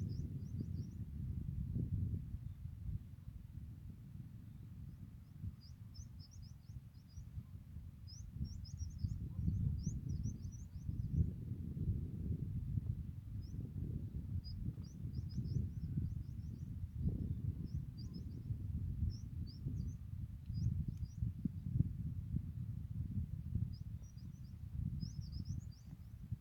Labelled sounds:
Horned Lark (Eremophila alpestris)